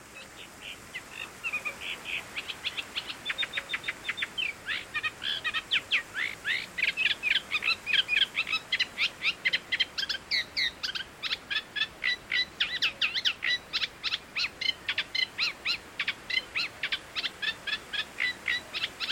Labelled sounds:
Eurasian Reed Warbler (Acrocephalus scirpaceus)
- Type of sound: song
- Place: Gmina Zator (near Palczowice), oświęcimski, małopolskie, Poland
- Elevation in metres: 5
- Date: 2015-06-11 18:00